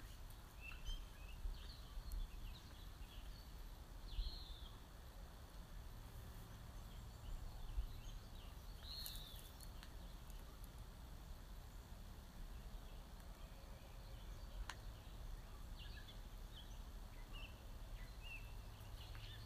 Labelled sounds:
Grey Catbird (Dumetella carolinensis)
- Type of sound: song